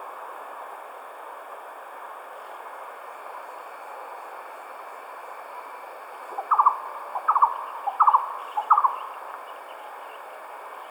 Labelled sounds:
Blue-throated Barbet (Psilopogon asiaticus)
- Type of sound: song